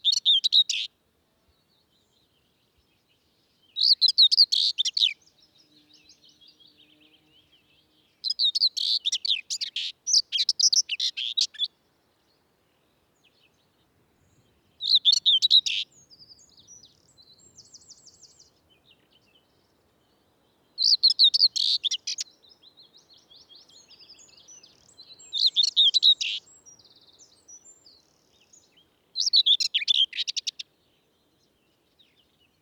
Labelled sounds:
Common Whitethroat (Curruca communis)
- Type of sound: song